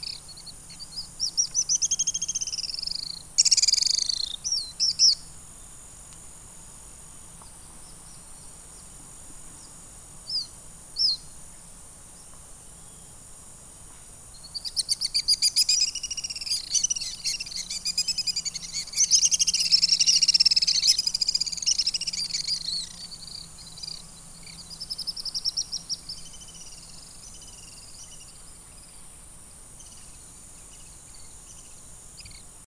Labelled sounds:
House Swift (Apus nipalensis)
- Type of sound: call